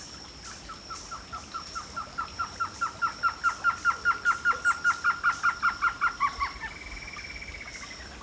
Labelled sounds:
Blue-crowned Trogon (Trogon curucui)
- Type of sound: song
- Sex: male
- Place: Rio Cabelo, João Pessoa, Paraíba, Brazil
- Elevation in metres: 30
- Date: 2017-08-31 06:47